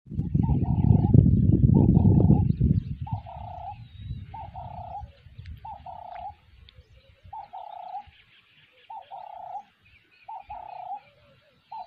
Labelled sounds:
Ring-necked Dove (Streptopelia capicola)
- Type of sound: song
- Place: Mandegee farm, oloitoktok, Kenya
- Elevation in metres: 1500
- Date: 2021-02-19 12:39
- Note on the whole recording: near cultivations